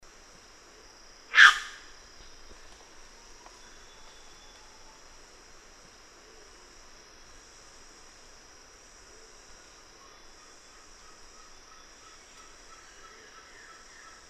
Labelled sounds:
Trumpet Manucode (Phonygammus keraudrenii)
- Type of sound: call
- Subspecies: keraudrenii
- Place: Arfak Mountain Trek, Ciraubri camp, Irian Jaya Barat, Indonesia
- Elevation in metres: 1600
- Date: 2009-07-18 17:10